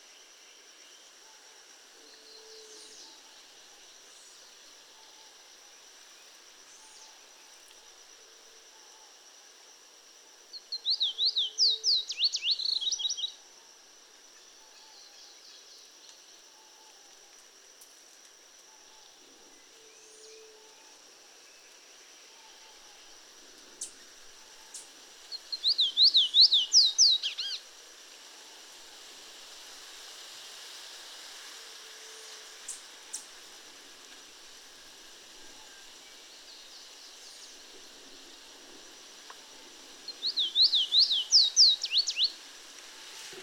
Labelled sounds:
Cinnamon-rumped Seedeater (Sporophila torqueola)
- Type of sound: song